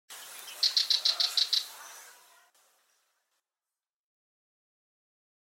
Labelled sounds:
Sardinian Warbler (Curruca melanocephala)
- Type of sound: call
- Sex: female
- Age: adult
- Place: Praia Dona Ana (near Lagos), Faro, Portugal
- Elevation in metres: 0
- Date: 2022-08-27 11:50